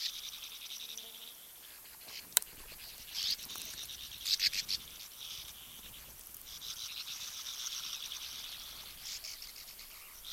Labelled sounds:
Sand Martin (Riparia riparia)